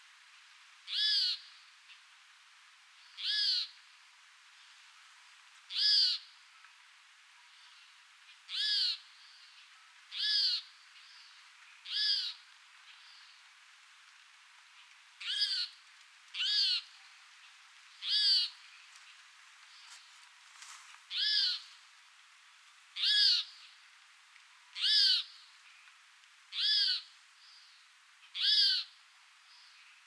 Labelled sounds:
Spotted Towhee (Pipilo maculatus)
- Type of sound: call